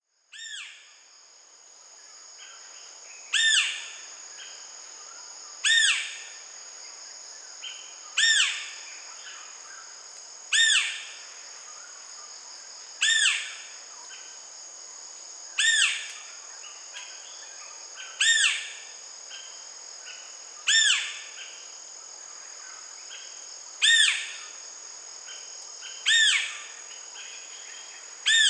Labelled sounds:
Blue-winged Pitta (Pitta moluccensis)
- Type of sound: alarm call, call
- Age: adult
- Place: Chek Jawa, Pulau Ubin, Singapore
- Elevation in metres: 30
- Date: 2020-08-01 08:30